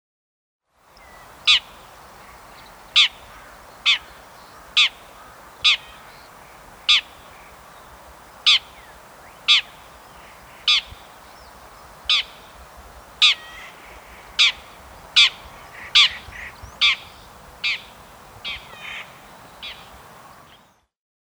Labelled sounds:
Grey-backed Shrike (Lanius tephronotus)
- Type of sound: call
- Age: adult
- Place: Khebethang Nature Center, Wangdue Phodrang, Bhutan
- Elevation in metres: 2700
- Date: 1994-05-18 10:30